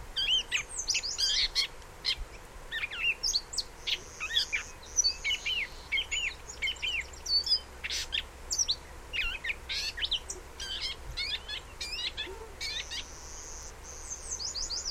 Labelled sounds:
Grey Catbird (Dumetella carolinensis)
- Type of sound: song